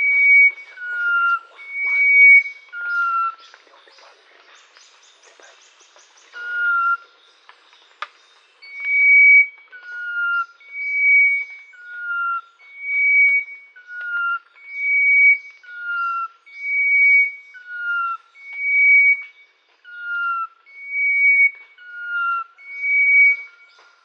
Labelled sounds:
Chestnut-breasted Wren (Cyphorhinus thoracicus)
- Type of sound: alarm call